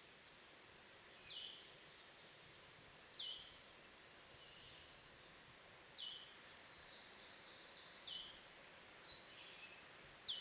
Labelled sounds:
Golden-cheeked Warbler (Setophaga chrysoparia)
- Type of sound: song